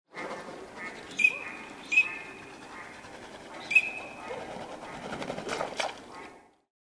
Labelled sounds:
Eurasian Teal (Anas crecca)
- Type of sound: flight call, song
- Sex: male
- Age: adult
- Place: Gmina Kampinos (near Kampinos), warszawski zachodni, mazowieckie, Poland
- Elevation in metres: 90
- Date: 2020-04-07 06:00